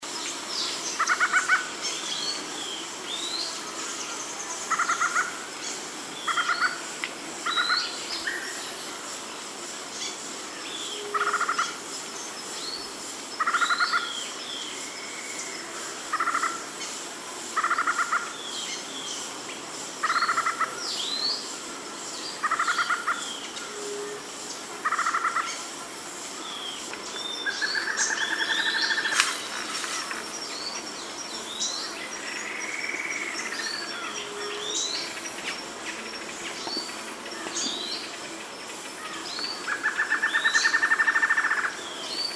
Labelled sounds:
Planalto Slaty Antshrike (Thamnophilus pelzelni)
- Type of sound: call, song
- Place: Cavernas do Peruaçu National Park, Brazil
- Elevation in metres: 800
- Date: 2002-02-09 10:52
- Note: Semi-deciduous forest